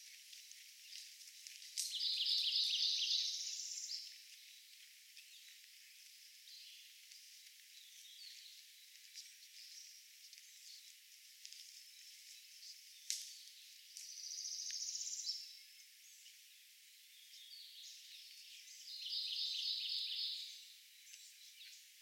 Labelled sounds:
Kentucky Warbler (Geothlypis formosa)
- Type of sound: song
- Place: Nine Times Preserve, Pickens County, South Carolina, United States
- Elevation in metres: 360
- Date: 2016-04-30 09:30
- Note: High pass filter used to remove background noise. Bird singing in midstory above a creek along the side of the road